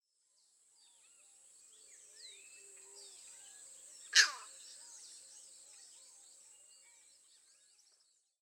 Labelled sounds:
Green Heron (Butorides virescens)
- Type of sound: song
- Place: El Fortín, Pijijiapan, Chiapas, Mexico
- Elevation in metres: 10
- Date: 2013-08-02 16:20